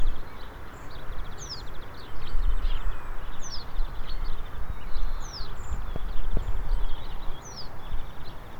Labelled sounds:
Common Reed Bunting (Emberiza schoeniclus)
- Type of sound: call
- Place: Berlin, Berlin, Germany
- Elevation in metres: 50
- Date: 2017-03-04 07:00